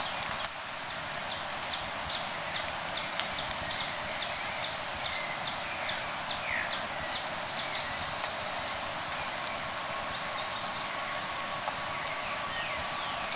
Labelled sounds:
Ochre-collared Piculet (Picumnus temminckii)
- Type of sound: song